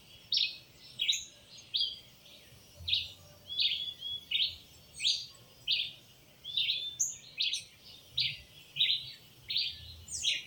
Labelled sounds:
Yellow-green Vireo (Vireo flavoviridis)
- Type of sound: song